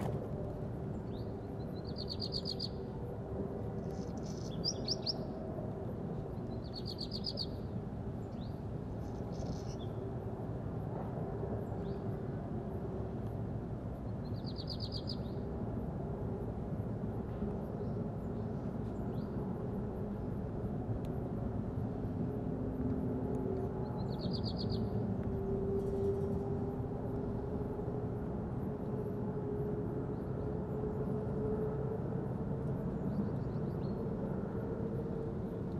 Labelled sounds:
Black Redstart (Phoenicurus ochruros)
- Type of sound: song
- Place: Rozvadiv, Mykolaivs'kyi district, L'vivs'ka oblast, Ukraine
- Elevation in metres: 260
- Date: 2023-09-28 18:00